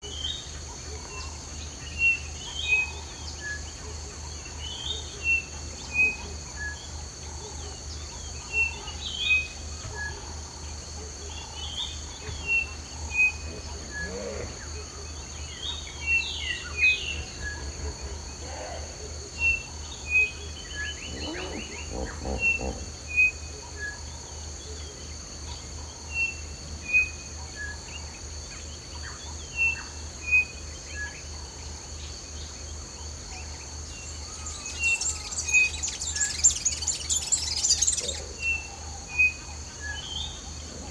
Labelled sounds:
Chinspot Batis (Batis molitor)
- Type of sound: song
- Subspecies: puella
- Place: Keekorok Lodge, Mara, Narok County, Kenya
- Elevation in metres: 1600
- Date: 2022-10-04 07:46